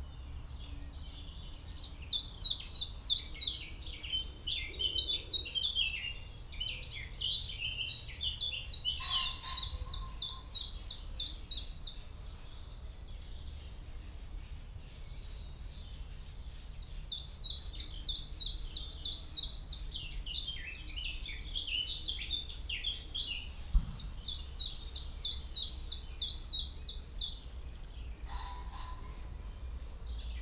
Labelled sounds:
Common Chiffchaff (Phylloscopus collybita)
- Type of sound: song